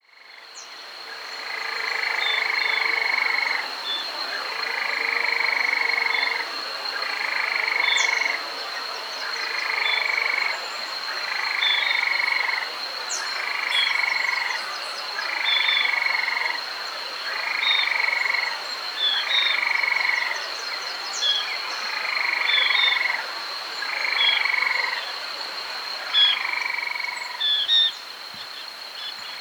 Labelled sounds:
Blue-fronted Parrotlet (Touit dilectissimus)
- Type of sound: flight call
- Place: Antioquia, Municipio de Yarumal, Vereda Corcovado, carretera entre el Alto de Ventanas y el Cedro, Finca Villa Nueva., Colombia
- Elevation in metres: 2100
- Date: 2013-05-24 06:40
- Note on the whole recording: 4 en vuelo, a 300 m del mic..Reference:OHMYA _0528